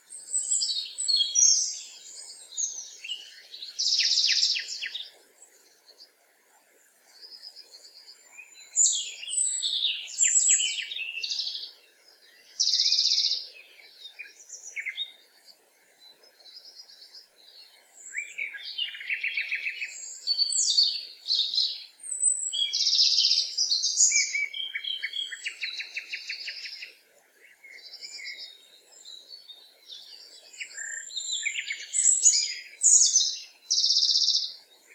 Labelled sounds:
Eastern Bonelli's Warbler (Phylloscopus orientalis)
- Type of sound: song